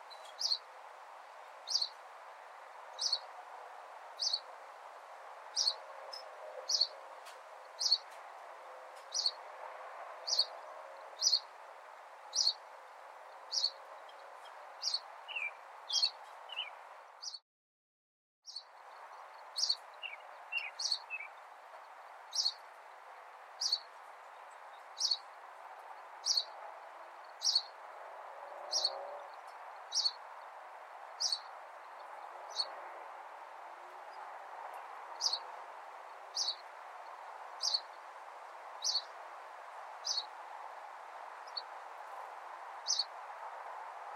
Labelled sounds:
House Sparrow (Passer domesticus)
- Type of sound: song